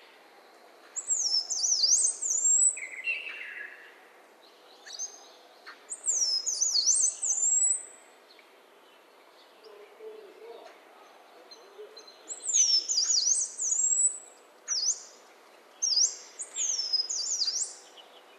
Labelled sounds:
Yellow-browed Warbler (Phylloscopus inornatus)